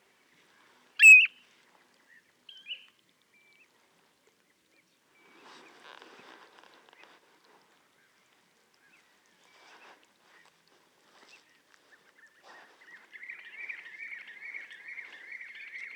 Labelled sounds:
Common Ringed Plover (Charadrius hiaticula)
- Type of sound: alarm call, call, flight call, song
- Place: Dragey-Ronthon, Manche, Normandy, France
- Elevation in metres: 10
- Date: 2019-08-24 22:00